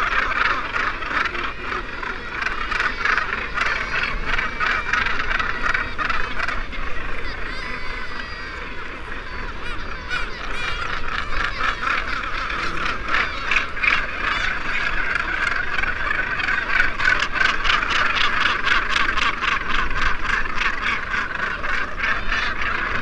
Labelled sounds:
Northern Gannet (Morus bassanus)